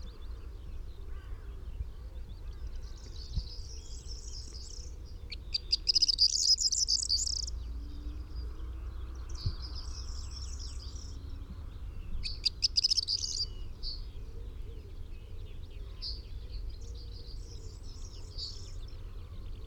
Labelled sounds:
Corn Bunting (Emberiza calandra)
- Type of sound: song